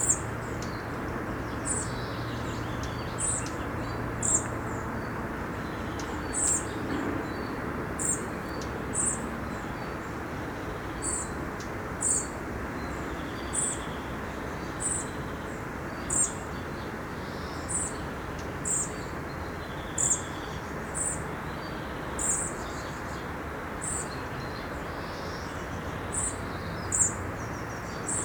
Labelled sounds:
Spotted Flycatcher (Muscicapa striata)
- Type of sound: begging call